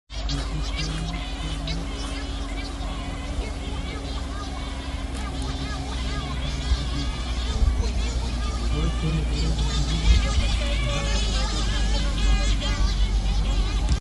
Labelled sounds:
Cory's Shearwater (Calonectris borealis)
- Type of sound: call
- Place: Santo Antonio, Azores, Portugal
- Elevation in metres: 0
- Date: 2022-07-19 23:20